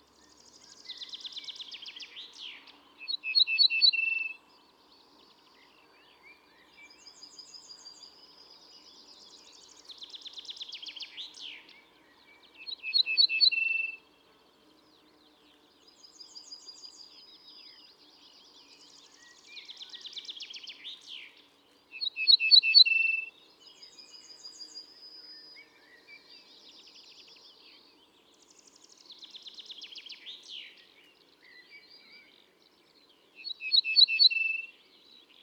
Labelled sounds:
Ortolan Bunting (Emberiza hortulana)
- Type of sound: song